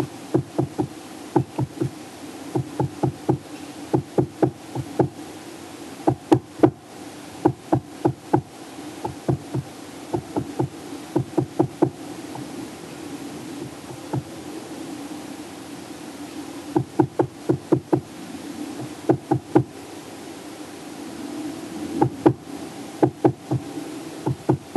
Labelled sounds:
Black Woodpecker (Dryocopus martius)
- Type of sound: drumming